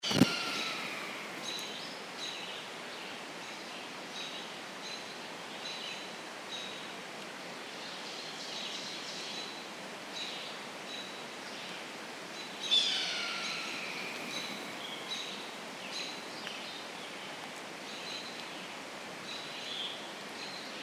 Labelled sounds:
Red-tailed Hawk (Buteo jamaicensis)
- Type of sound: call
- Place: Richford, Tioga County, New York, United States
- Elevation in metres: 550
- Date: 2020-05-30 07:00